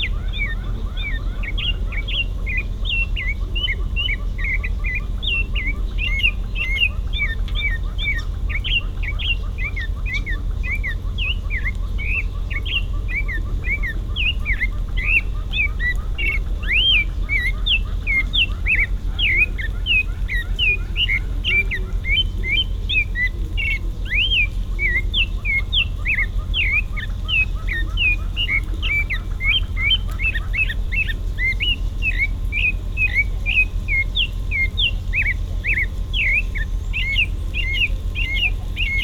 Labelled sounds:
African Thrush (Turdus pelios)
- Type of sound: song